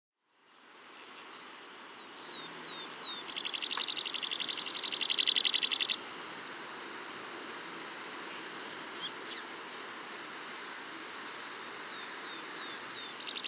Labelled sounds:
Cinnamon Bracken Warbler (Bradypterus cinnamomeus)
- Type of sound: song
- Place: Plains around Chelinda, Nyika NP, Malawi
- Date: 2017-12-09 15:45